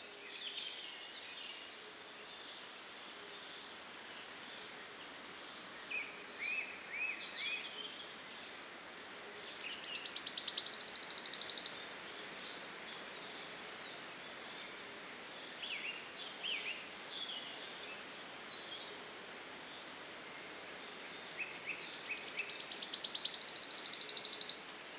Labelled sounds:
Wood Warbler (Phylloscopus sibilatrix)
- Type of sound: song